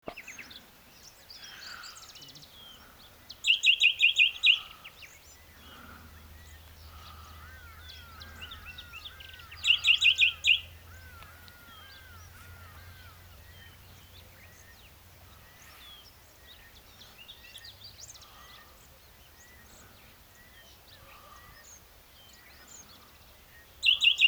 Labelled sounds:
Ashy Tit (Melaniparus cinerascens)
- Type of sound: call
- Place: Biddulphsberg, Senekal, Free State, South Africa
- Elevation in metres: 1600
- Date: 2018-09-18 06:30